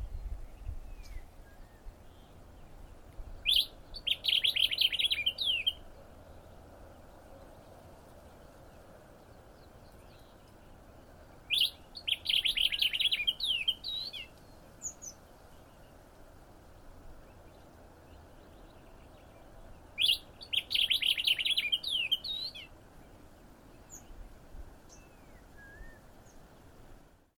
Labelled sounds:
Sombre Greenbul (Andropadus importunus)
- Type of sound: song